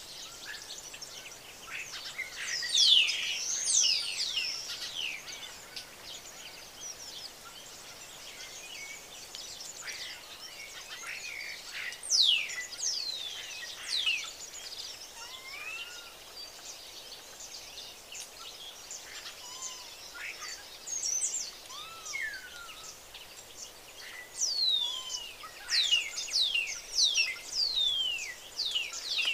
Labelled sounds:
Spotless Starling (Sturnus unicolor)
- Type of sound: call